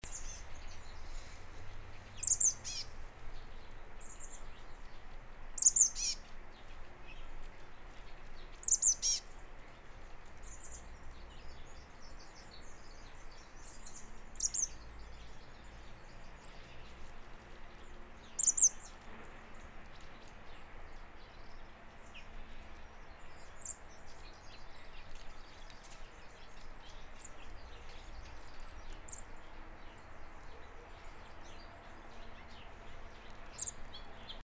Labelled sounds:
Chestnut-backed Chickadee (Poecile rufescens)
- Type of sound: call
- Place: Swan Lake, Victoria, Vancouver Island, BC, Canada
- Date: 2013-02-26 11:08